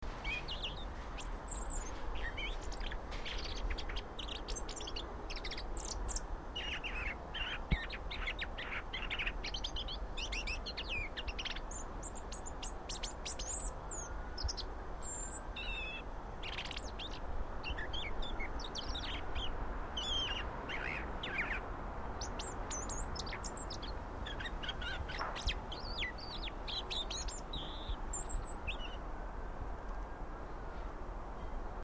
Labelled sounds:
European Robin (Erithacus rubecula)
- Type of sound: song
- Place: Old Marston, Oxford, United Kingdom
- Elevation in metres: 60
- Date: 2017-09-18 08:30
- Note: The recording is of an adult tame robin and is of what David Lack described as "subdued song", "a puzzling feature of robin singing sometimes heard in autumn", and "audible only at a few yards". I have also submitted separately a sample of its normal song. . The bird is definitely an adult because it became tame at the start of a 4-5 week period when it was a lone parent feeding a brood of fledglings, some of which also became tame. In the two weeks it has been singing it sings the subdued song much of the time but it always switches to the normal song if there are other robins around. The subdued song is sung from the depths of a bush, sometimes very close to the ground, but the normal song is delivered from a more prominent vantage point. For comparison I have submitted two recordings of its normal song. For the two recordings of subdued song the microphone (ME266 LS12 system) was between 40 and 60 cm from the bird. Without seeing the robin the subdued song sounds like a robin singing 40-50 metres or more away. However, it sounds completely different as one gets very close to the bird. The bird does not significantly open its beak during this song, although its chest moves a lot and its tail wags up and down with the singing. I have been through all the xenocanto recordings of the robin and I think I have listened to all those that have been designated as subsong. Most of these are genuine sub song, i.e.\ incomplete song or fragments probably sung by young birds. I have found just four recordings so far, in which the recordist gives evidence of the quietness of the song, that can reliably identified as subdued song. In XC215370 (Klaus Fink) the bird was not seen singing, but immediately after the recording the bird emerged from a Taxus bush and sang normal song (XC215371). In XC201447 (Frank Holzapfel) the bird was also not seen but the recordist states that the bird was whispering in the hedge. In XC44440 and XC44439 (Stuart Fisher) the bird is tame and it could be seen that the bird was singing quietly